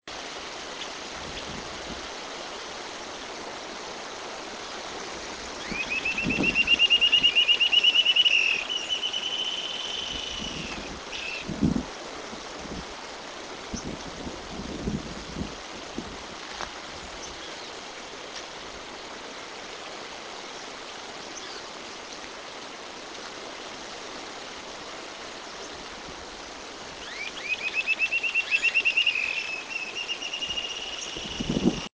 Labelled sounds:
Rufous-tailed Jacamar (Galbula ruficauda)
- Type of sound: song
- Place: desierto de la Tatacoa_Huila, Colombia
- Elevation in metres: 400
- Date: 2011-05-12 08:00